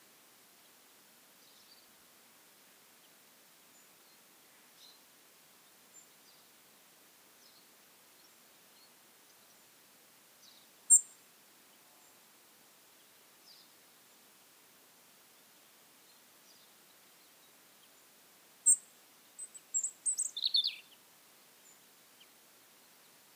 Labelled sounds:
European Robin (Erithacus rubecula)